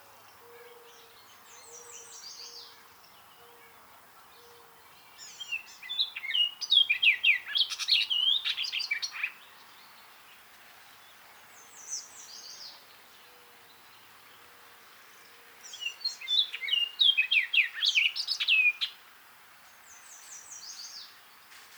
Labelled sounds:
Orchard Oriole (Icterus spurius)